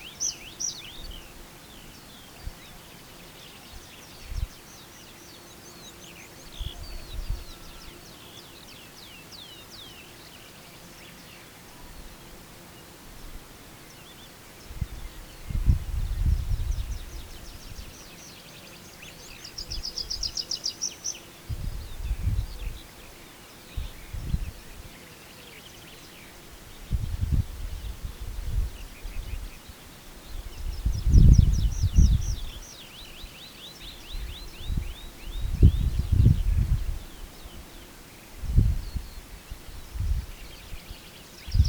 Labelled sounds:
Tree Pipit (Anthus trivialis)
- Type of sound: song